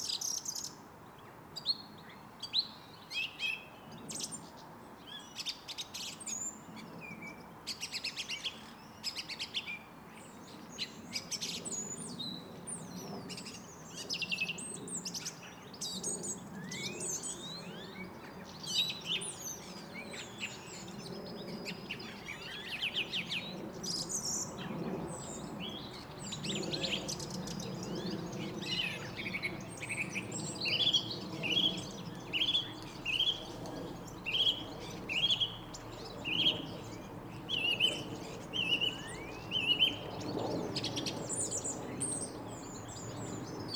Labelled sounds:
Song Thrush (Turdus philomelos)